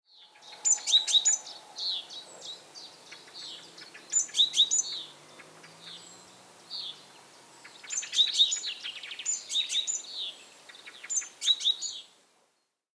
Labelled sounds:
Great Tit (Parus major)
- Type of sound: call
- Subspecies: intermedius
- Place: Darkesh, Maneh Va Samalqan, North Khorasan Province, Iran
- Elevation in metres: 1400
- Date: 2022-04-30 16:30